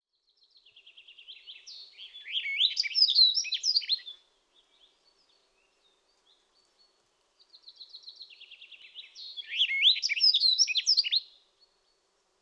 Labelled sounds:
Rustic Bunting (Emberiza rustica)
- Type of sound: song
- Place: Isklinten, Sävar, Västerbotten, Sweden
- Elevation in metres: 280
- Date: 2023-06-28 08:12
- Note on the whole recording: SNR: 63 dB(ISO/ITU) Recorded: Area and habitat: Old-growth northern coniferous forest/taiga (Isklinten Nature Reserve). A bog surrounded by Scots pine, Norway spruces, birches, willow and rowan trees (some stunted). Bird observations: A Rustic Bunting moves between trees around a small bog, singing for a few minutes at each stop. Recorded while perched and singing. A couple of hundred meters to the SW a second rustic bunting is heard singing, mainly between the song stanzas of the bird closest to the recordist. Weather conditions: Partly cloudy. Temperature: 19°C/66.2 °F. No wind. Note: The same individual as in XC812501 albeit from a different tree (song position). Sound classification and rendering: Cramp, S. and Perrins, C. M. (ed.) (1994) The Birds of the Western Palearctic, Volume 9: Buntings to New World Buntings. Oxford University Press, Oxford. Other discernible species: